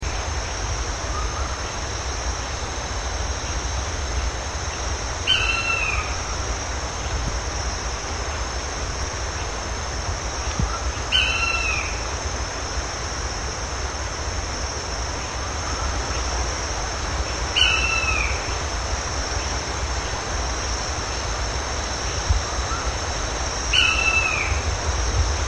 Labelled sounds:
Blue-headed Pitta (Hydrornis baudii)
- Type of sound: call, song
- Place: Borneo Rainforest Lodge, Danum Valley, Sabah, Borneo, Malaysia
- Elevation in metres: 150
- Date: 1996-12-24 09:30